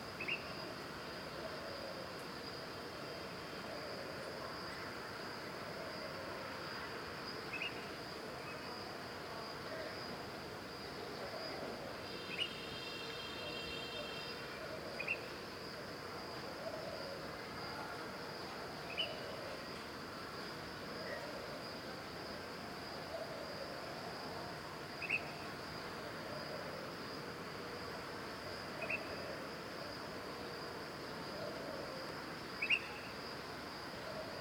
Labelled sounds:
Red-billed Starling (Spodiopsar sericeus)